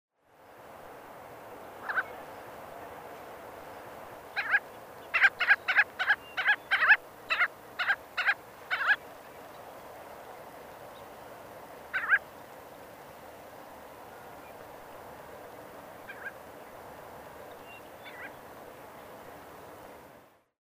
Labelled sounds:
Gull-billed Tern (Gelochelidon nilotica)
- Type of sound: flight call
- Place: Tijuana Slough NWR, trail from south end of 5th street, Imperial Beach, California, United States
- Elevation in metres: 0
- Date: 2015-04-18 09:02
- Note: in flight over drier parts of estuary